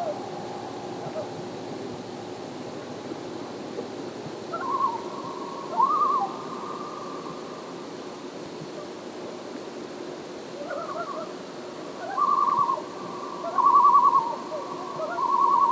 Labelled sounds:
Common Loon (Gavia immer)
- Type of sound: call